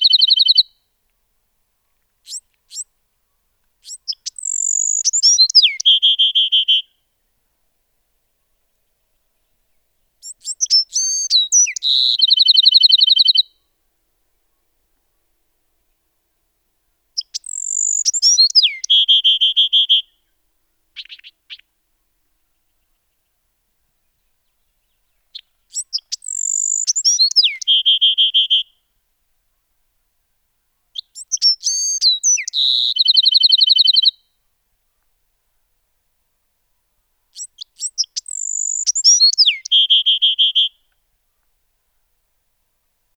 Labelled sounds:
Bewick's Wren (Thryomanes bewickii)
- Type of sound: song